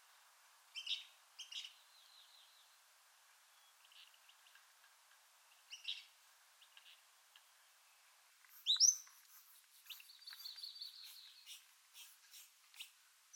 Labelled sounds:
Cordilleran Flycatcher (Empidonax occidentalis)
- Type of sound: call